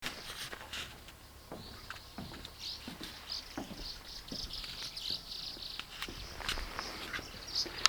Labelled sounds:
Chilean Swallow (Tachycineta leucopyga)
- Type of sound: song
- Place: Laguna Torca, Curicó Province, Maule Region, Chile
- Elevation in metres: 50
- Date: 2013-08-19 16:00
- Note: Varios ejemplares